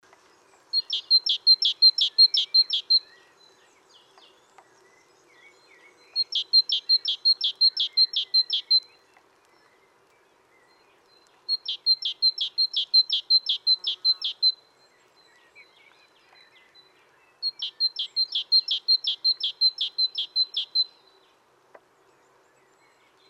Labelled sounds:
Great Tit (Parus major)
- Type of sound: song
- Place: Bellaguarda, Les Garrigues, Catalunya, Spain
- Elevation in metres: 650
- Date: 2018-04-29 13:00